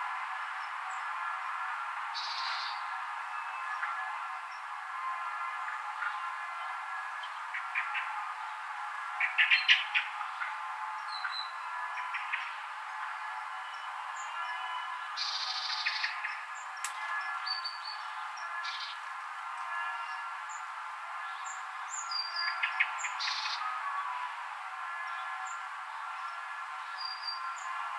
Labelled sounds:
Common Blackbird (Turdus merula)
- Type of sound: call